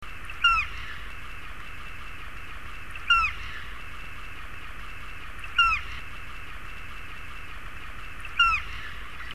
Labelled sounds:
Large-billed Tern (Phaetusa simplex)
- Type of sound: call
- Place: Pantanal do Miranda - MS, Brazil
- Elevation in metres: 100
- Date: 2010-05-20 12:48
- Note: A single bird flying by the Miranda River